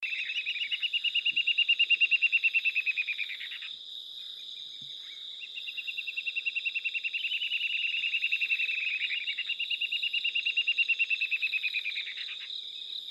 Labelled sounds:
White-browed Antbird (Myrmoborus leucophrys)
- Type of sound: song
- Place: Quebrada Upaquihua, San Martin dept., Peru
- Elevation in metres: 260
- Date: 2015-07-27 08:30